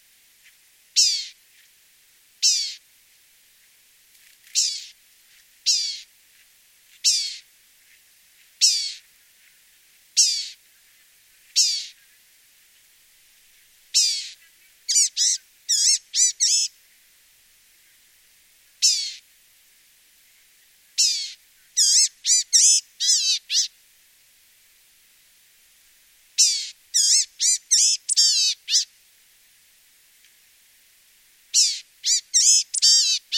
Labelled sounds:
Blue-grey Gnatcatcher (Polioptila caerulea)
- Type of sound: song